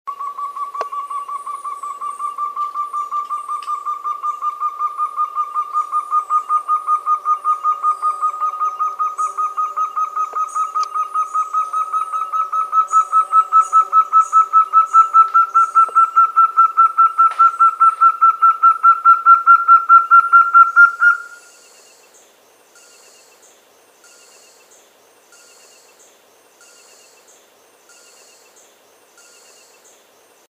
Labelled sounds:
Schwartz's Antthrush (Chamaeza turdina)
- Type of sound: song
- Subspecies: chionogaster
- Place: Henri Pittier NP, Aragua, Venezuela
- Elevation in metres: 1100
- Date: 2009-02-27